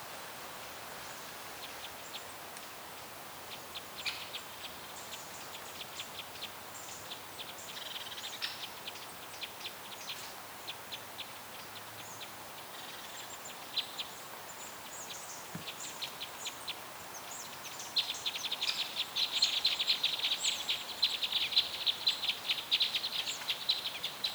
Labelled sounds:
Red Crossbill (Loxia curvirostra)